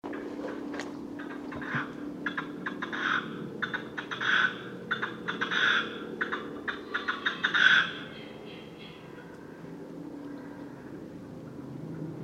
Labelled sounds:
Red-legged Partridge (Alectoris rufa)
- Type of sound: song
- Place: Buttermere, Hampshire, England, United Kingdom
- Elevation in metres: 220
- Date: 2016-02-29 14:30